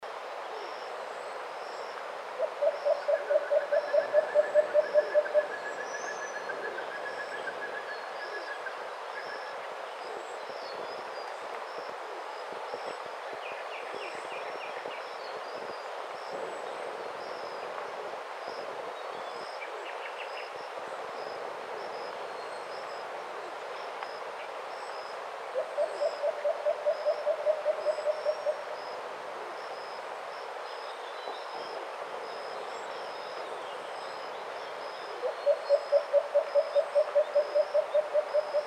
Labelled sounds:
Philippine Coucal (Centropus viridis)
- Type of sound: song
- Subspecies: viridis
- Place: New Bataan, Compostela Valley, Davao Region, Philippines
- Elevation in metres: 1100
- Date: 2020-02-14 12:45
- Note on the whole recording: Thanks to Rob Hutchinson for confirming the ID